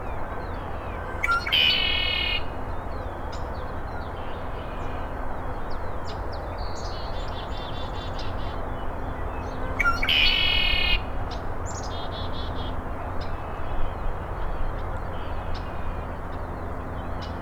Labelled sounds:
Red-winged Blackbird (Agelaius phoeniceus)
- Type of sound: song
- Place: Environmental Learning Center, Fort Collins, Larimer Cty., Colorado, United States
- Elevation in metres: 1488
- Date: 2012-04-10 08:55